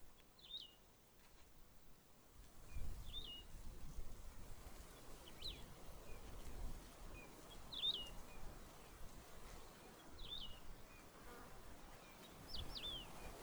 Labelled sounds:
Wedge-tailed Grass Finch (Emberizoides herbicola)
- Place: Palmeiras, Bahia, Brazil
- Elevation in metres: 850
- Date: 2021-01-14 08:30